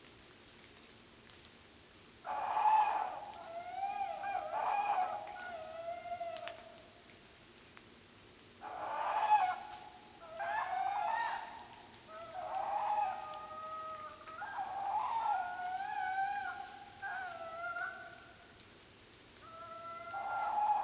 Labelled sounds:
Tawny Owl (Strix aluco)